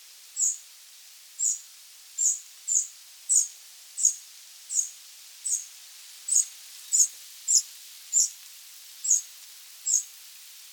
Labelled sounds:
Common Cuckoo (Cuculus canorus)
- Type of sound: begging call
- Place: Kalmthout, Antwerpen, Vlaanderen, Belgium
- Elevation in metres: 20
- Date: 2018-08-18 00:00